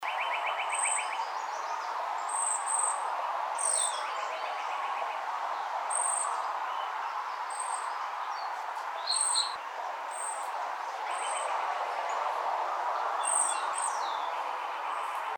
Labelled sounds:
Cedar Waxwing (Bombycilla cedrorum)
- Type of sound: call
- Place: Jamaica Bay Wildlife Refuge, New York City, United States
- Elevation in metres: 0
- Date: 2014-08-03 11:00